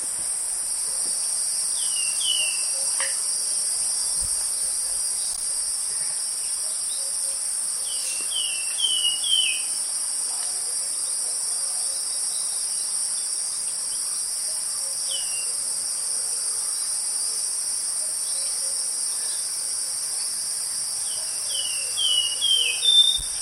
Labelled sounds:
Javan Fulvetta (Alcippe pyrrhoptera)
- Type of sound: call
- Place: Gunung Gede National Park, Java, Indonesia
- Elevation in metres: 1800
- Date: 2014-09-30 09:30